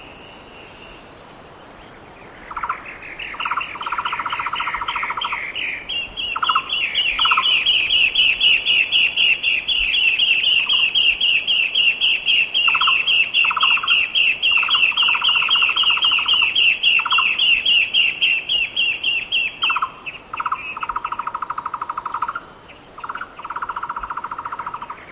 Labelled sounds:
Flame-fronted Barbet (Psilopogon armillaris)
- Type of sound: song